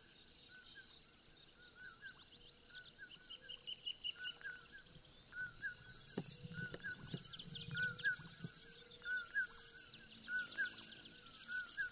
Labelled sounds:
Common Poorwill (Phalaenoptilus nuttallii)